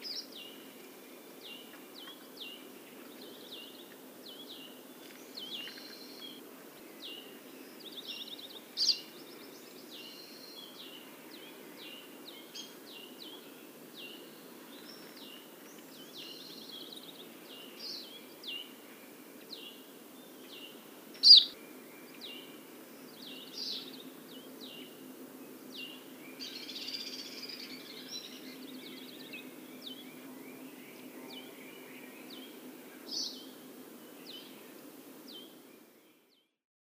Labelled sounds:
Painted Whitestart (Myioborus pictus)
- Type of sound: call